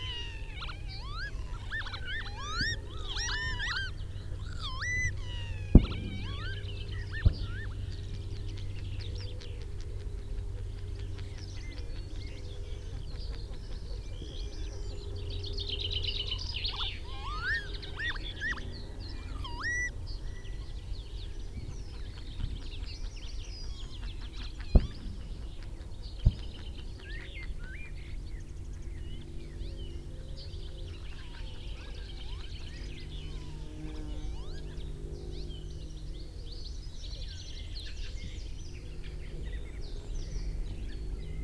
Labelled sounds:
Northern Lapwing (Vanellus vanellus)